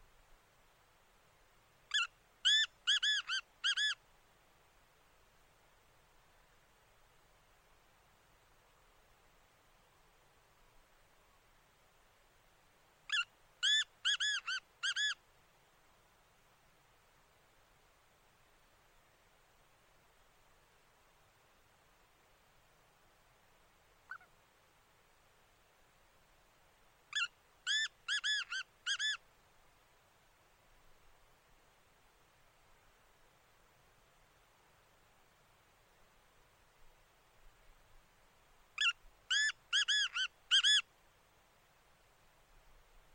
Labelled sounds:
Black Francolin (Francolinus francolinus)